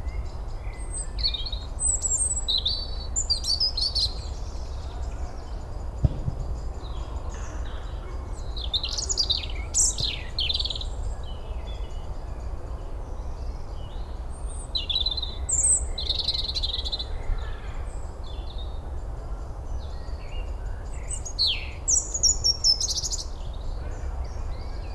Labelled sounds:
European Robin (Erithacus rubecula)
- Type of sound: song